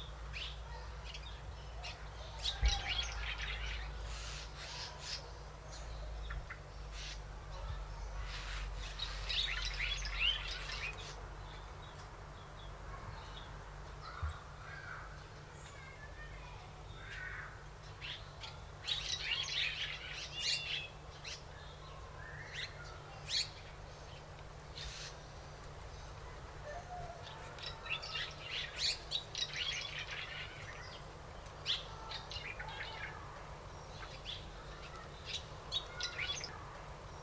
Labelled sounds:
Red-rumped Swallow (Cecropis daurica)